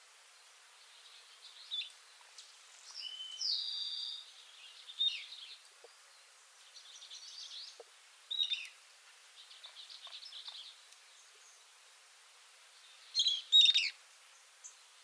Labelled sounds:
Northern Beardless Tyrannulet (Camptostoma imberbe)
- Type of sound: call